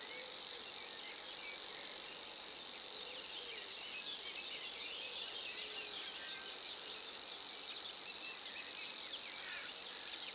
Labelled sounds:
Savi's Warbler (Locustella luscinioides)